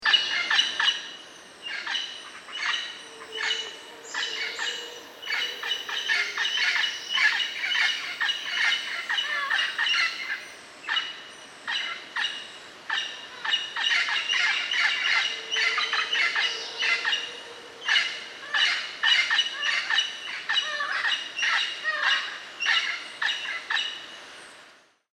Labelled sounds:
Southern Mealy Amazon (Amazona farinosa)
- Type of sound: call
- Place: Fort Sherman - San Lorenzo road, Panama
- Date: 2015-03-06 07:00